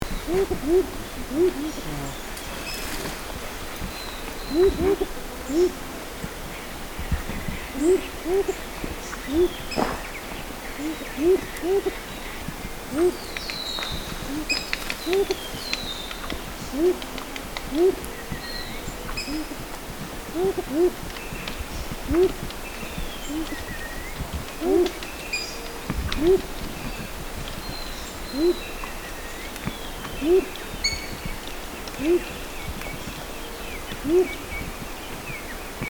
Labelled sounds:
Whooping Motmot (Momotus subrufescens)
- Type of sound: song
- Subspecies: argenticinctus
- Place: Jorupe reserve, east of Macará, Loja, Ecuador
- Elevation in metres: 700
- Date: 2007-12-17 06:00